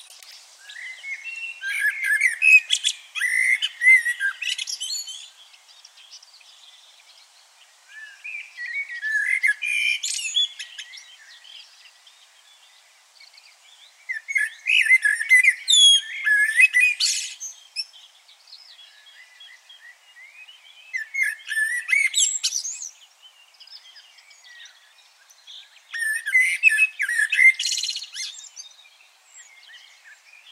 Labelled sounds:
Common Blackbird (Turdus merula)
- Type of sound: song